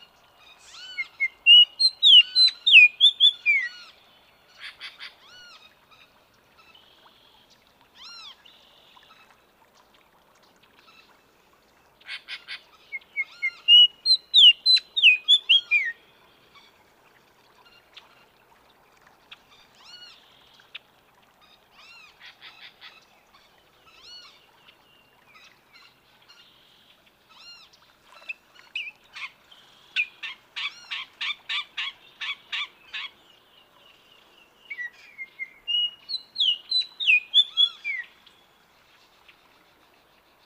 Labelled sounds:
Altamira Oriole (Icterus gularis)